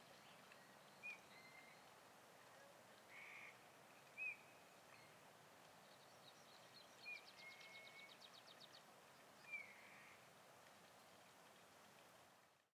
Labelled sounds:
Eurasian Bullfinch (Pyrrhula pyrrhula)
- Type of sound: song